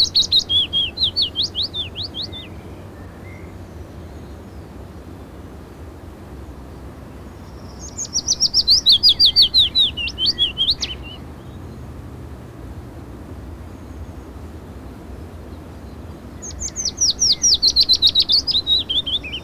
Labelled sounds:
Willow Warbler (Phylloscopus trochilus)
- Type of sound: song